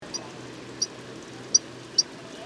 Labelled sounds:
Broad-tailed Grassbird (Schoenicola platyurus)
- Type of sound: call
- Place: Munnar, Kerala, India
- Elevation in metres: 1500